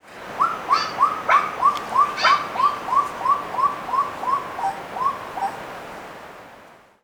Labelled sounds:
Black-throated Huet-huet (Pteroptochos tarnii)
- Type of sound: song
- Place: Anticura - PN Puyehue, Chile
- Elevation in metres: 360
- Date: 2023-11-04 16:00